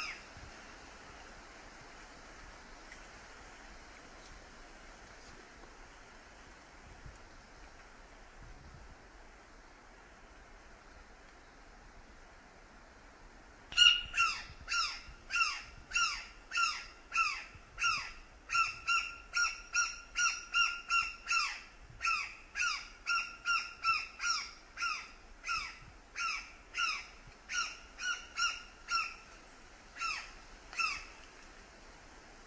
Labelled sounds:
Azure Jay (Cyanocorax caeruleus)
- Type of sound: call